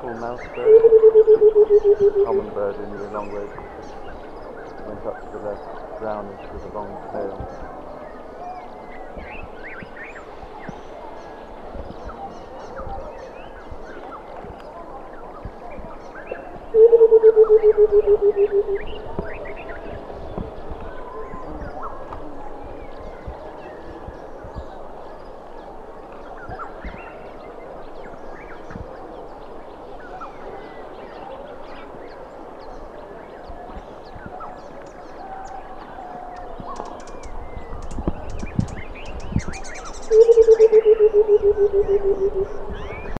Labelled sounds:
Burchell's Coucal (Centropus burchellii)
- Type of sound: song